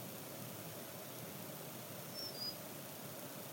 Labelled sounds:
Common Sandpiper (Actitis hypoleucos)
- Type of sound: nocturnal flight call
- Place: Home, Highland Council, Scotland, United Kingdom
- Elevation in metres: 70
- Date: 2020-05-04 00:00
- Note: Single call